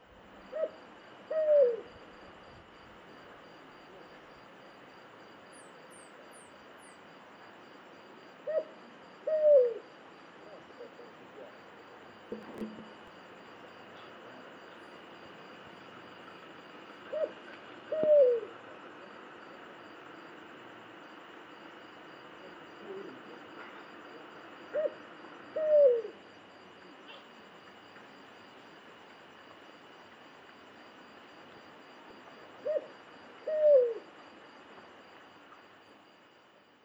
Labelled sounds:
Northern White-faced Owl (Ptilopsis leucotis)
- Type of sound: song
- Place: Simal, Fatick, Senegal
- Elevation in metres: 10
- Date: 2018-12-20 22:15